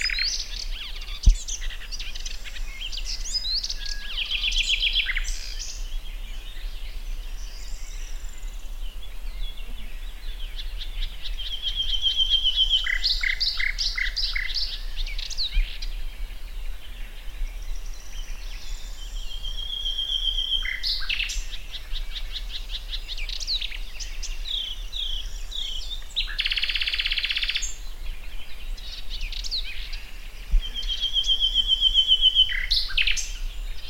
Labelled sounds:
Melodious Warbler (Hippolais polyglotta)
- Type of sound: song